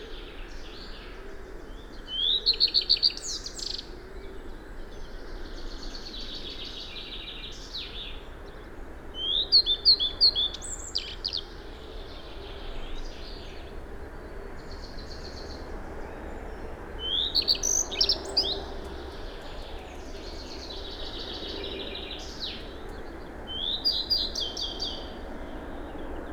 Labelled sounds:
Common Redstart (Phoenicurus phoenicurus)
- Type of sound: song